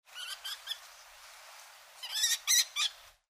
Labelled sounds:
Common Kestrel (Falco tinnunculus)
- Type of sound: call, flight call
- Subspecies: tinnunculus
- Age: juvenile
- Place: Kiskunhalas, Kiskunhalas District, Bács-Kiskun, Hungary
- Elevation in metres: 130
- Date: 2020-08-12 12:00